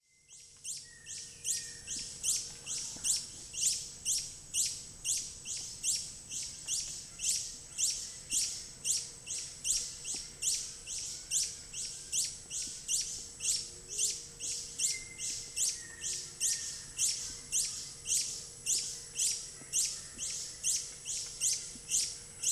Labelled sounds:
Long-billed Hermit (Phaethornis longirostris)
- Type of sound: song
- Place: Panama Rainforest Discovery Centre, Panama
- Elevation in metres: 70
- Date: 2018-07-10 08:30
- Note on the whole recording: Male seen on lek; 3 feet above ground in gap in undergrowth. Calling incessantly and quivering tail as doing so. Other lekking birds in immediate vicinity